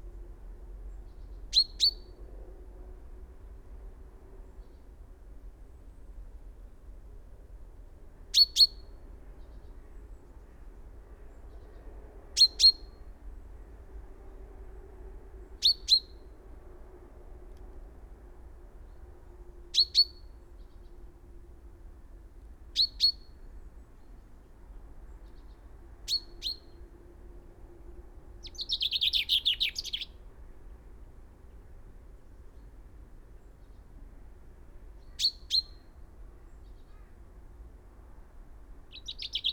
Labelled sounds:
Common Chaffinch (Fringilla coelebs)